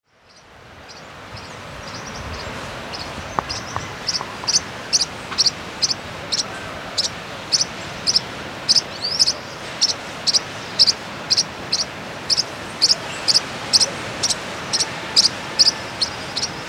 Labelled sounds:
Pacific Parrotlet (Forpus coelestis)
- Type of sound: call
- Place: Esmeraldas: Atacames Beach, Ecuador
- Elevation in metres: 5
- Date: 2002-07-09 6:20